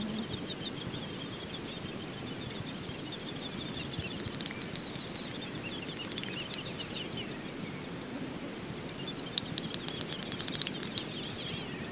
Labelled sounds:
Great Snipe (Gallinago media)
- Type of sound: song